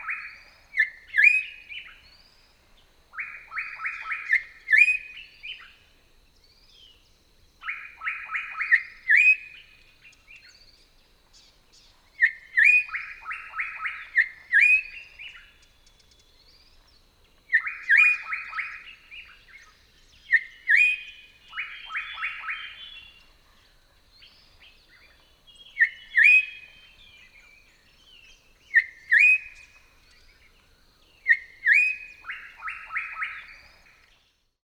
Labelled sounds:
Doherty's Bushshrike (Telophorus dohertyi)
- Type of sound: song